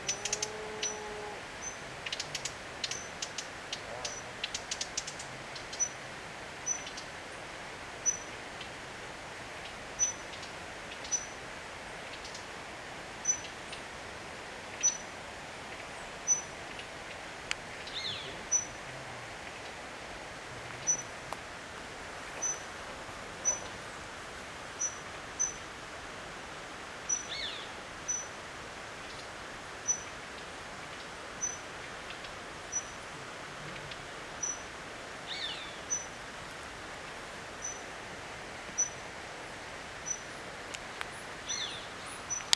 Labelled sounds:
Grey-breasted Wood Wren (Henicorhina leucophrys)
- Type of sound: call